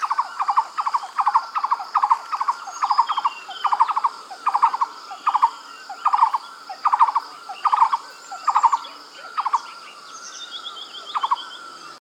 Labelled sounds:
Blue-throated Barbet (Psilopogon asiaticus)
- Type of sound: song